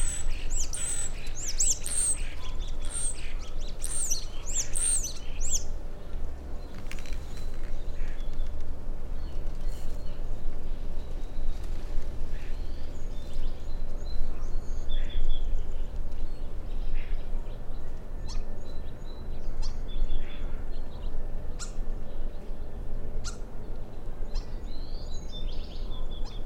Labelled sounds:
Common Starling (Sturnus vulgaris)
- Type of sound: song